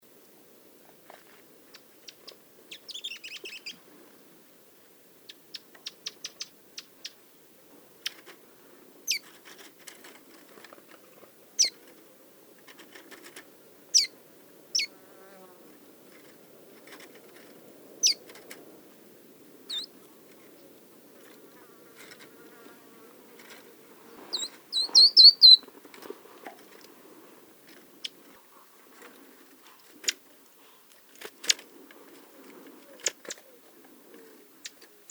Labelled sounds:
Verdin (Auriparus flaviceps)
- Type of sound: call, song
- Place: Tecopa, Inyo County, California, United States
- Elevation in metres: 550
- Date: 2018-03-06 09:49